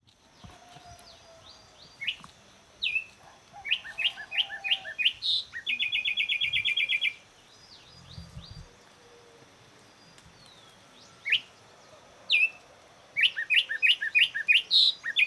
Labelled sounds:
Black-striped Sparrow (Arremonops conirostris)
- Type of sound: song
- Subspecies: inexpectatus
- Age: adult
- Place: Cacique Térama Natural reserve, vereda Térama, El Peñón, Cundinamarca, Colombia
- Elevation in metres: 1500
- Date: 2021-05-09 05:30